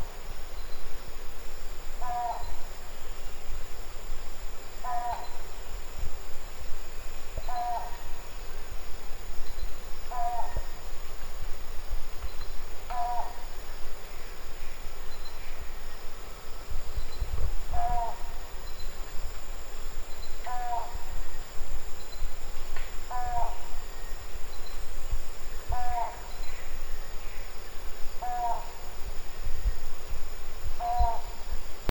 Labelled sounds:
Broad-billed Motmot (Electron platyrhynchum)
- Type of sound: song